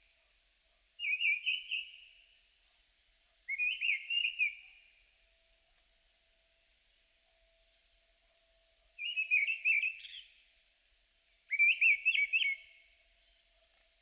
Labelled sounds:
Mistle Thrush (Turdus viscivorus)
- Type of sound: song